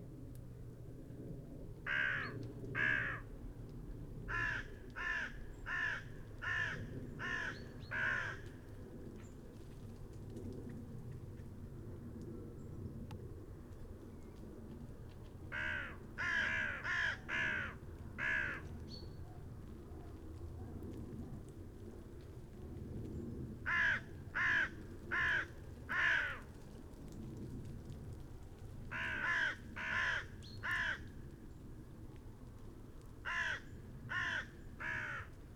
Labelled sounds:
Carrion Crow (Corvus corone)